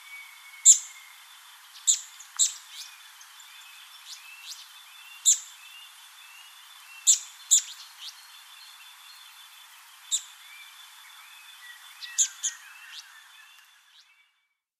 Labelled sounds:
Golden-crowned Warbler (Basileuterus culicivorus)
- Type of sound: call
- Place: Parque Estadual Intervales, SP, Brazil
- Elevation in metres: 800
- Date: 2016-09-10 08:00